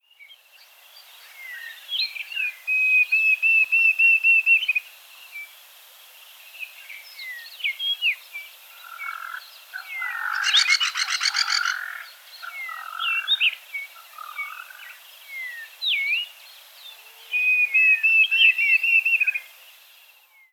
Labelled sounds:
Diederik Cuckoo (Chrysococcyx caprius)
- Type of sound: call
- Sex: male
- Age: adult
- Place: City of Matlosana, Southern DC, North West, South Africa
- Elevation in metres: 1400
- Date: 2019-11-18 05:30
- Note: Calling from thick thorn trees